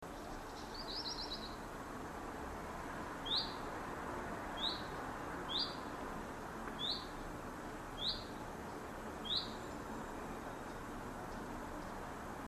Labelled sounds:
Common Chiffchaff (Phylloscopus collybita)
- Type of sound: call
- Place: Colina do Sagrado Coração de Jesus, São Vicente (near Braga), Braga, Braga, Portugal
- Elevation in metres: 220
- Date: 2018-12-09 16:00